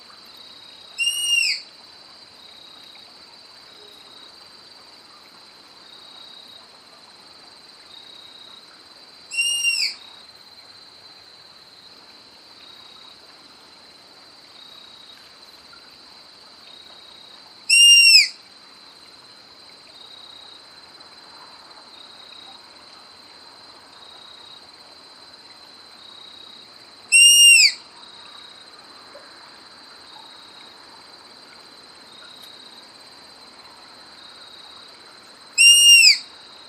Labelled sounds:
Striped Owl (Asio clamator)
- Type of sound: song
- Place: Setor Samambaia, mata seca, perto da UFG-Agronomia, Goiânia-Goiás, Brazil
- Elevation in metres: 750
- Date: 2019-09-28 4:26